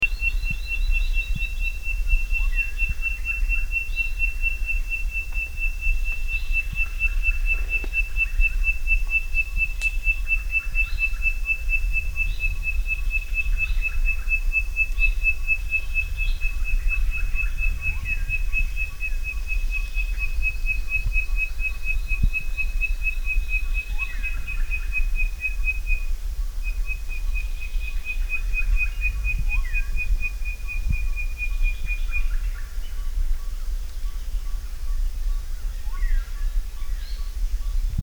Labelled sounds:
Olive-green Camaroptera (Camaroptera chloronota)
- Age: adult
- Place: Belize, Cabinda, Angola
- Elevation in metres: 360
- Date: 2022-06-17 10:00
- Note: First record of Olive-green Camaroptera for Angola. Associated with the following publication: Mills MSL, Ferreira R, Vaz Pinto P. 2023. Twenty-three new bird species for Angola, including Mayombe National Park in Cabinda Province, and other noteworthy records. Ostrich 2023: 1-8